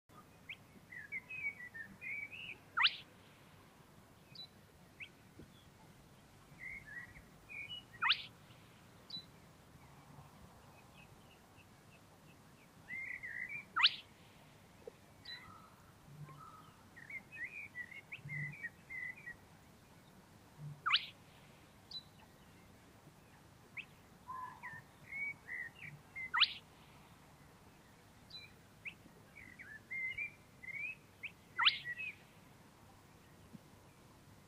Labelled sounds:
Spotted Crake (Porzana porzana)
- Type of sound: song
- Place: Oder-Spree (near Storkow (Mark)), Brandenburg, Germany
- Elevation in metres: 30
- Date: 2018-04-15 05:08